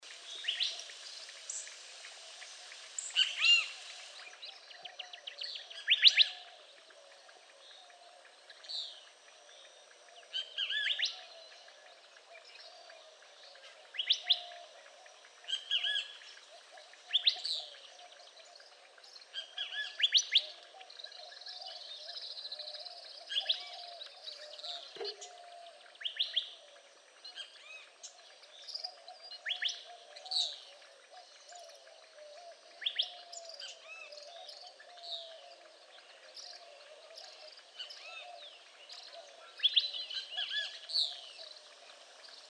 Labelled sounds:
Curve-billed Thrasher (Toxostoma curvirostre)
- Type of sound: call
- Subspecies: maculatum
- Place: Los Hornos, Cajeme, Sonora, Mexico
- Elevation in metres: 40
- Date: 2018-05-08 18:29